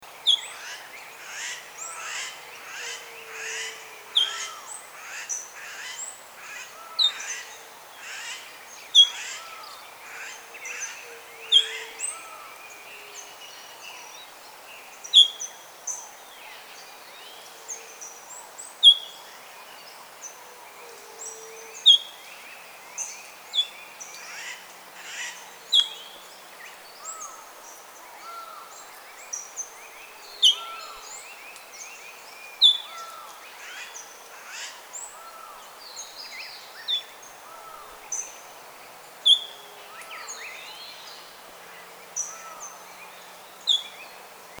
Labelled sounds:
Streak-backed Oriole (Icterus pustulatus)
- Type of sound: call
- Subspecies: pustulatus
- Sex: male
- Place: Copala, Concordia, Sinaloa, Mexico
- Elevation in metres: 550
- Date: 2015-04-16 06:59